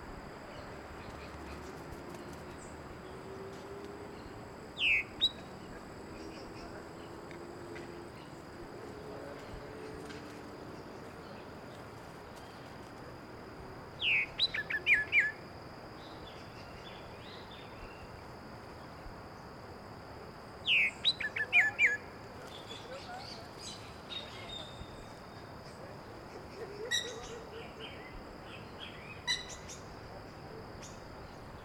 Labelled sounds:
Blue-grey Saltator (Saltator coerulescens)